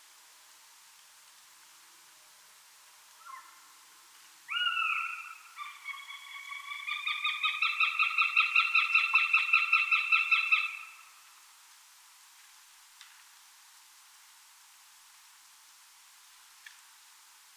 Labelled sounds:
Northern Goshawk (Accipiter gentilis)
- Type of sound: begging call